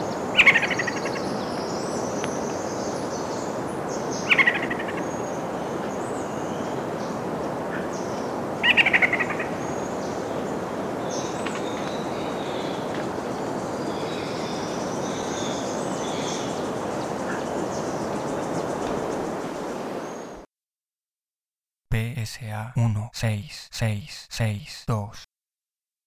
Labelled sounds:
Golden-headed Quetzal (Pharomachrus auriceps)
- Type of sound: call